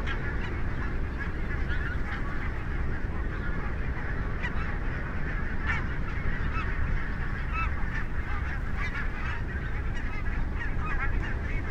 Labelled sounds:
Barnacle Goose (Branta leucopsis)